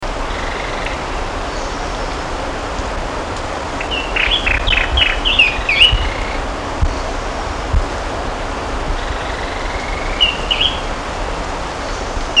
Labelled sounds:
Ferruginous Antbird (Drymophila ferruginea)
- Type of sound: song
- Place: Estación Experimental Ubatuba, Ubatuba, São Paulo, Brazil
- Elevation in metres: 10
- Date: 2001-10-19 09:00